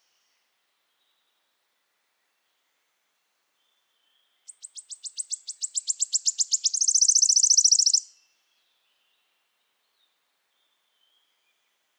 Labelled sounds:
Wood Warbler (Phylloscopus sibilatrix)
- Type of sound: song